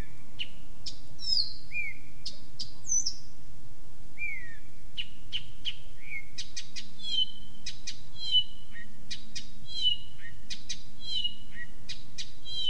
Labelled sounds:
Blyth's Reed Warbler (Acrocephalus dumetorum)
- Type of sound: song